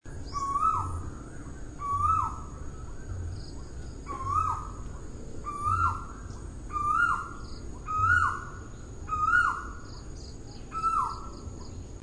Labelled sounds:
Asian Koel (Eudynamys scolopaceus)
- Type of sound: song
- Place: Sri Nakhon Khuean Khan Park, Tambon Bang Kachao, Amphoe Phra Pradaeng, Chang Wat Samut Prakan, Thailand
- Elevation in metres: 0
- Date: 2018-11-13 08:00